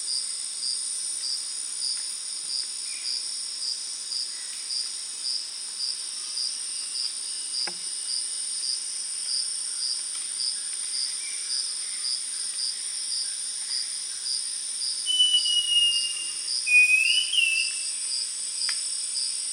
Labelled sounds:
Brown-winged Schiffornis (Schiffornis turdina)
- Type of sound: song